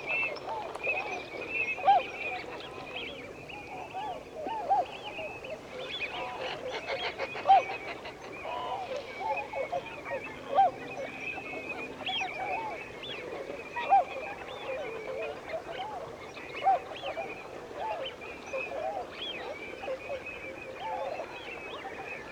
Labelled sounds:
Tundra Swan (Cygnus columbianus)